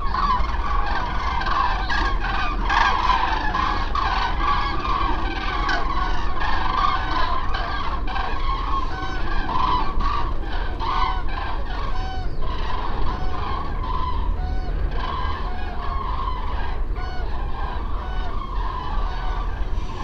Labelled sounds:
Common Crane (Grus grus)